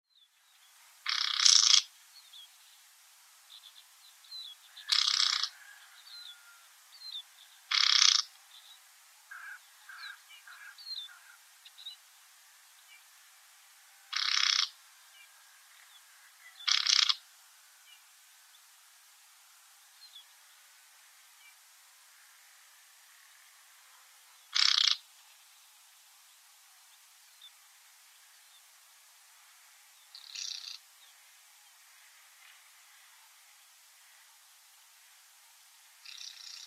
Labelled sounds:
Mistle Thrush (Turdus viscivorus)
- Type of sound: call
- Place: Metsküla rand, Lääneranna vald, Lääne maakond, Estonia
- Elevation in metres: 0
- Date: 2017-11-08 09:28